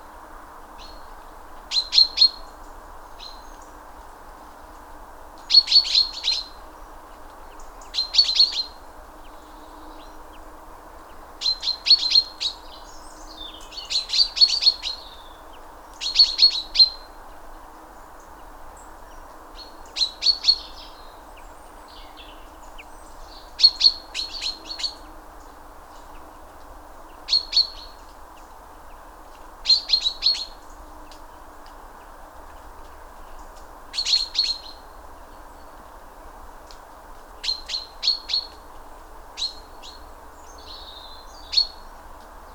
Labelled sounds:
Common Chaffinch (Fringilla coelebs)
- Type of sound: call